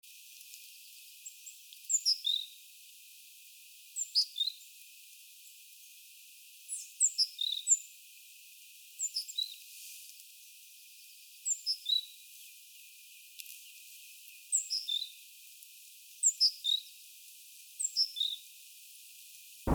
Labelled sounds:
Great Tit (Parus major)
- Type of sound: call
- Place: Cheboksary, gorod Cheboksary, Республика Чувашская - Чувашия, Russian Federation
- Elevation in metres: 190
- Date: 2014-03-22 12:30